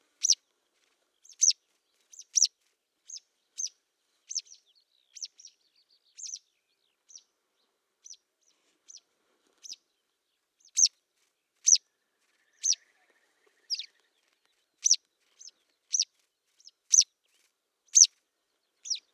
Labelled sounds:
Citrine Wagtail (Motacilla citreola)
- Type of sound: alarm call, call, flight call
- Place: Kabansky District, Buryatiya Republits, Russian Federation
- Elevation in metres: 460
- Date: 2019-06-23 05:00